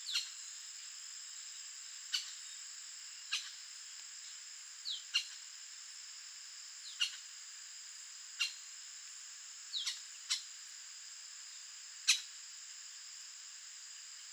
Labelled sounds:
Velasquez's Woodpecker (Melanerpes santacruzi)
- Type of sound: call